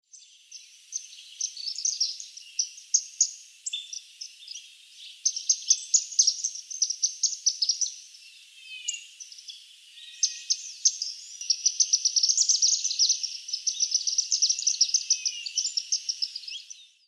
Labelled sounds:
Sick's Swift (Chaetura meridionalis)
- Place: Canoinhas - Santa Catarina State, Brazil
- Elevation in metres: 839
- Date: 2010-10-17 14:35